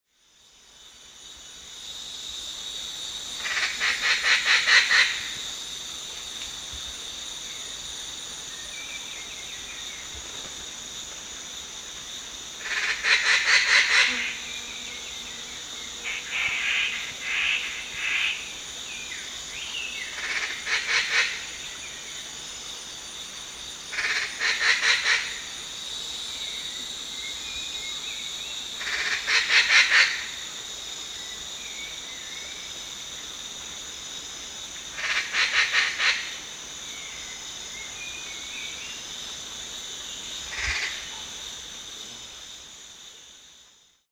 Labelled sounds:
Bornean Black Magpie (Platysmurus aterrimus)
- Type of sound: song
- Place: Danum Valley, Sabah, Borneo, Malaysia
- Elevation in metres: 240